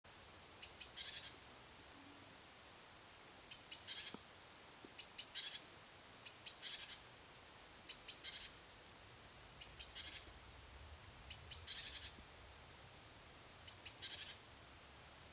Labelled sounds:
Great Tit (Parus major)
- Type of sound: song
- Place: Torgu Parish, Saaremaa, Estonia
- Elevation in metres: 10
- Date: 2015-02-28 17:30